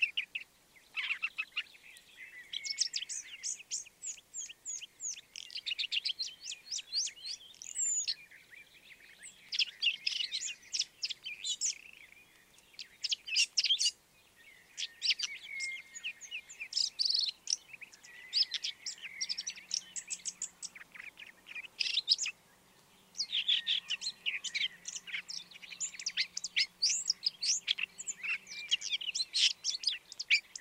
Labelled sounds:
Red-backed Shrike (Lanius collurio)